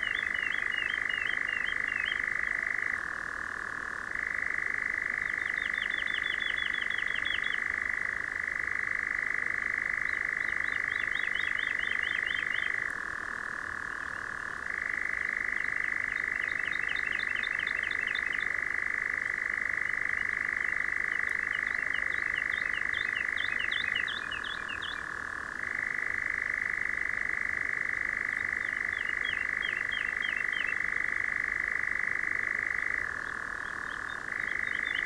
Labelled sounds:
European Nightjar (Caprimulgus europaeus)
- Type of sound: song